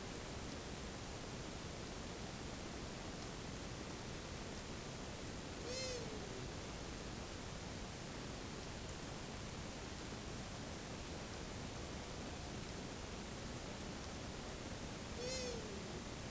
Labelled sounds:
Long-eared Owl (Asio otus)
- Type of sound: song